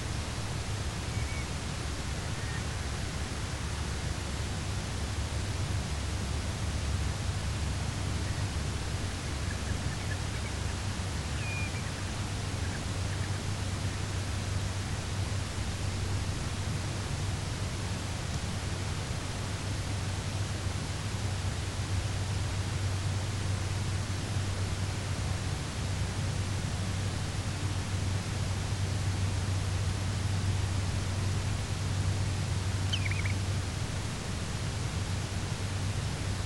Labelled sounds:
Common Redshank (Tringa totanus)
- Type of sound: nocturnal flight call